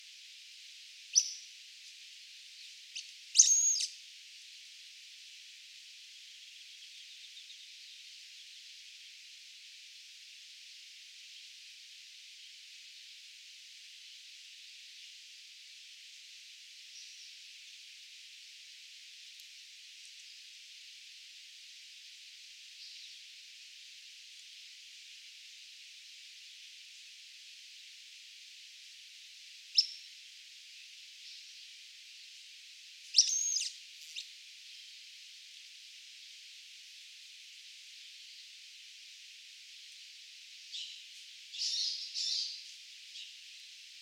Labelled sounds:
Sulphur-bellied Flycatcher (Myiodynastes luteiventris)
- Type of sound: call, song
- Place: San Simon, Cochise County, Arizona, United States
- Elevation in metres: 1600
- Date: 2019-08-17 07:04